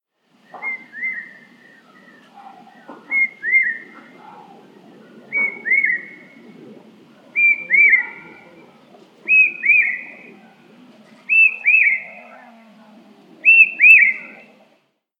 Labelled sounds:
Large Hawk-Cuckoo (Hierococcyx sparverioides)
- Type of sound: song
- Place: Sakyong, West Sikkim, Sikkim, India
- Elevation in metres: 1400
- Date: 2022-04-26 18:00